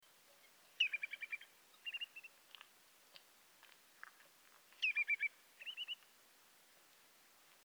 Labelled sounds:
Common Redshank (Tringa totanus)
- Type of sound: call
- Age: adult
- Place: Chong Ming Dong Tan NR, China
- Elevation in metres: 0
- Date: 2019-08-02 6:28